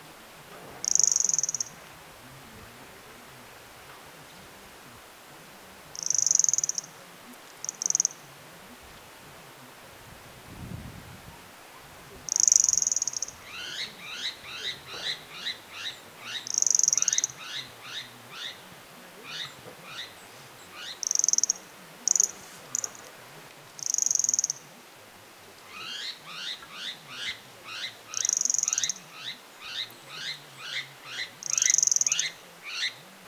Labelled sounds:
Blue-fronted Redstart (Phoenicurus frontalis)
- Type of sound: call
- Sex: female
- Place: Bompu Camp Eagles Nest at 1950 m, India
- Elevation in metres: 1900
- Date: 2017-03-06 15:00
- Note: One female in open area at the camp